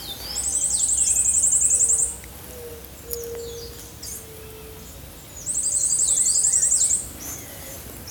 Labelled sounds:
Fawn-breasted Tanager (Pipraeidea melanonota)
- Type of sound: song
- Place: San Pedro, Misiones, Argentina
- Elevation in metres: 550
- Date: 2019-10-26 05:30